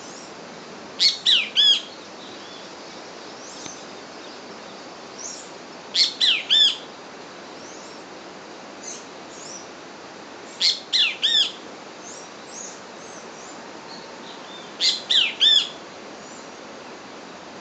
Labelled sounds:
Great Kiskadee (Pitangus sulphuratus)
- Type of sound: song